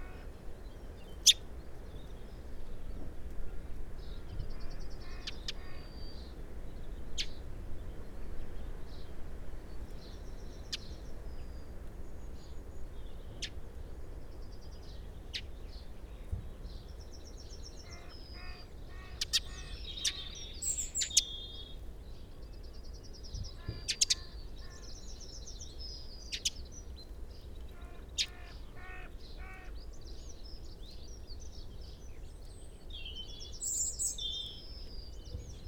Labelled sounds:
Eurasian Tree Sparrow (Passer montanus)
- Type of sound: call